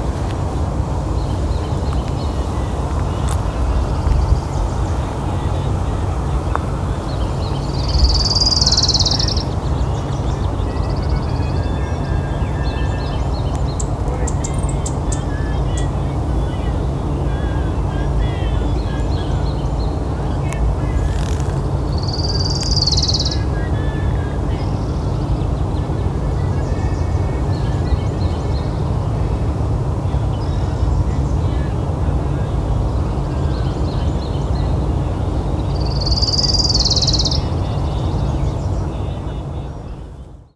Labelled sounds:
Orange-crowned Warbler (Leiothlypis celata)
- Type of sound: song